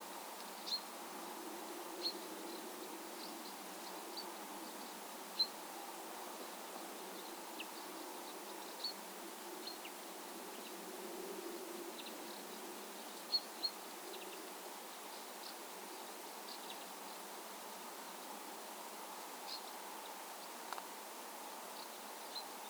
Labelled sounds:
Common Chaffinch (Fringilla coelebs)
- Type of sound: alarm call, flight call
- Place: Bobingen / Schwettinger -in Bayern, Germany
- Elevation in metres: 516
- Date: 2018-08-11